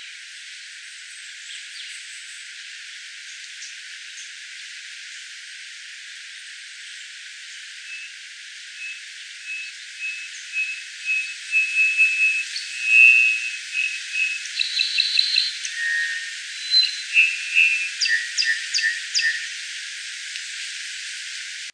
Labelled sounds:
Cuban Solitaire (Myadestes elisabeth)
- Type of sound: song